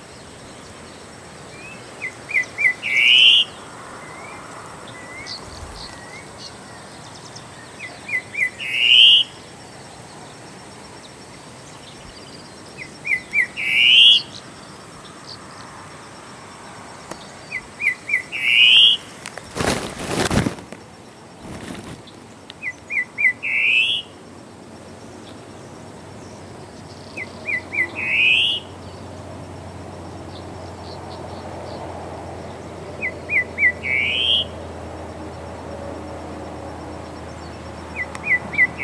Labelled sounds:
Blue-grey Saltator (Saltator coerulescens)
- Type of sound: song